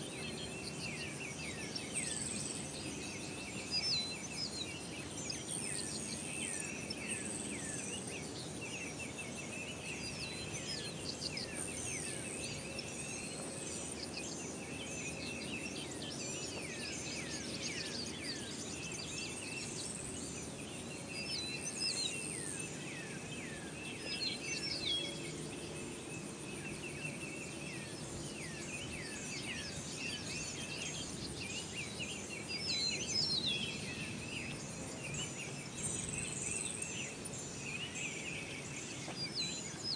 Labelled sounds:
Grasshopper Sparrow (Ammodramus savannarum)
- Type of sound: song